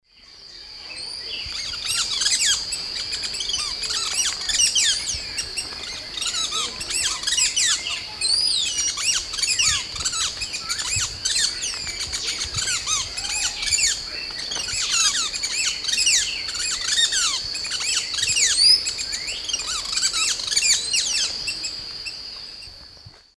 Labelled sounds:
One-colored Becard (Pachyramphus homochrous)
- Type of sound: call
- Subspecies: homochrous
- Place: Loja: 3 km S of Pindal, Ecuador
- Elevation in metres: 1200